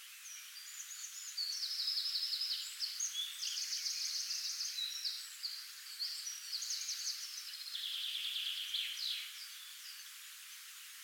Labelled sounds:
Eurasian Wren (Troglodytes troglodytes)
- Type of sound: song